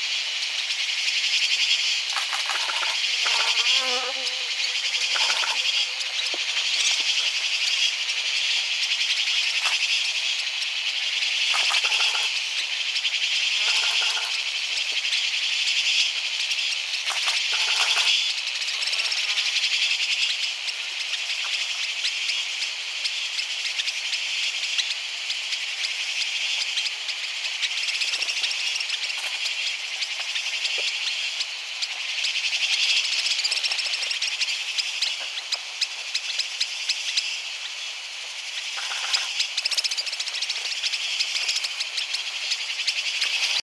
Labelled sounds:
Black-chinned Yuhina (Yuhina nigrimenta)
- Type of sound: call